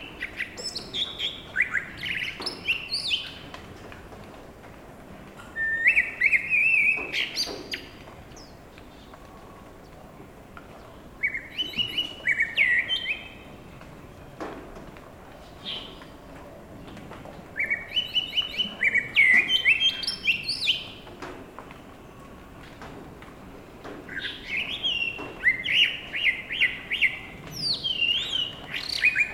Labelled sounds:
Chinese Blackbird (Turdus mandarinus)
- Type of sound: song